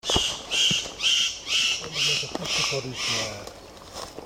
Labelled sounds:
Greater Lophorina (Lophorina superba)
- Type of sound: call
- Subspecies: latipennis
- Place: Rondon Ridge, Mount Hagen, Dei District, Western Highlands Province, Papua New Guinea
- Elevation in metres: 2050
- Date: 2016-07-31 15:30